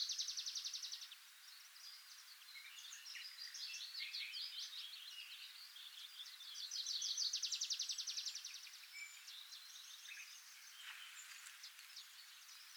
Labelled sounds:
Tree Pipit (Anthus trivialis)
- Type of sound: song